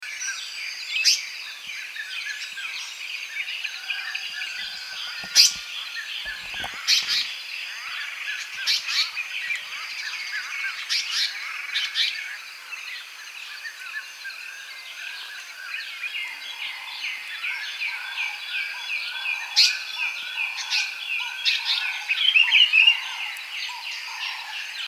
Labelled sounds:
African Paradise Flycatcher (Terpsiphone viridis)
- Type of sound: call
- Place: Malawi - Vwaza Marsh NP, north entrance, nr Rumphi, Northern Region, Malawi
- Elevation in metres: 1200
- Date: 2015-11-30 06:17